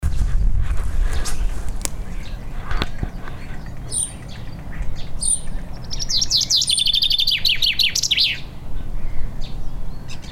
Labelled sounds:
Common Chaffinch (Fringilla coelebs)
- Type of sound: song
- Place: Jeziorko Czerniakowskie, Poland
- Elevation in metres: 100
- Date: 2012-04-09 09:00